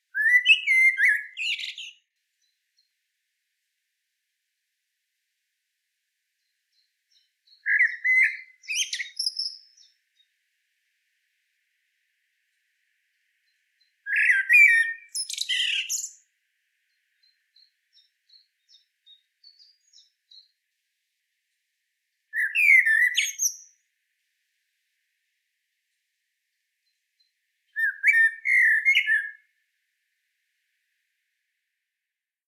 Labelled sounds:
Common Blackbird (Turdus merula)
- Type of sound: song